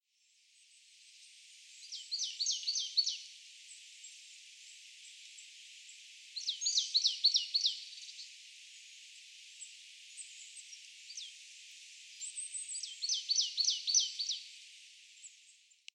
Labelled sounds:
Coal Tit (Periparus ater)
- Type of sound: song
- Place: Rozendaal, Rozendaal, Gelderland, Netherlands
- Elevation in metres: 70
- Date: 2016-12-16 15:04